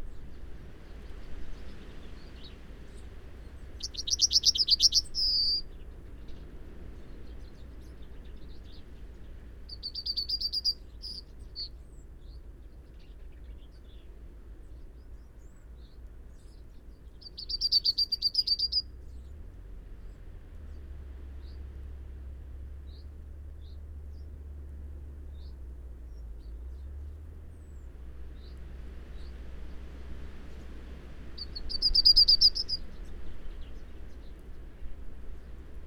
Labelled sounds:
Yellowhammer (Emberiza citrinella)
- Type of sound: song